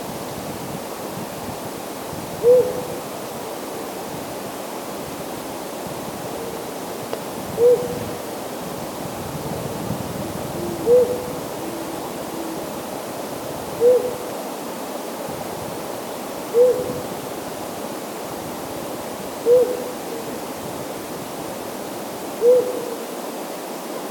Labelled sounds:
Flammulated Owl (Psiloscops flammeolus)
- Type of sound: call